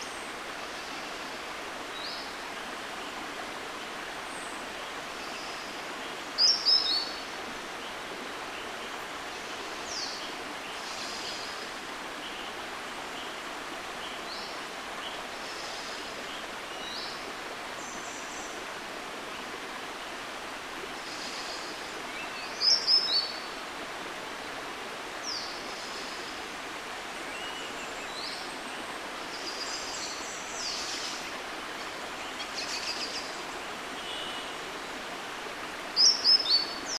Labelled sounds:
Citrine Canary-flycatcher (Culicicapa helianthea)